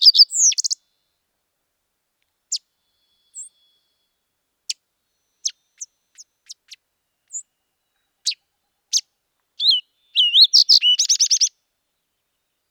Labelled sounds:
Sooty Fox Sparrow (Passerella unalaschcensis)